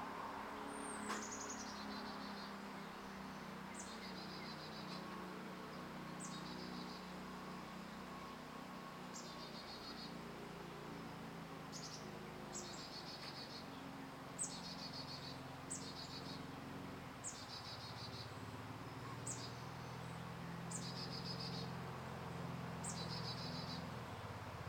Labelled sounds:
Carolina Chickadee (Poecile carolinensis)